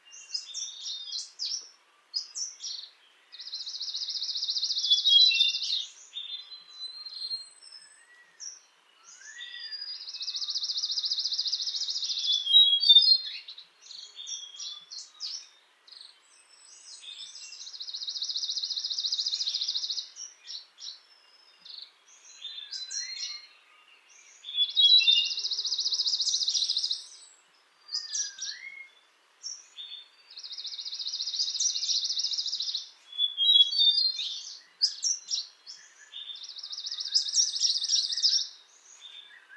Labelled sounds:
Emei Leaf Warbler (Phylloscopus emeiensis)
- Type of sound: song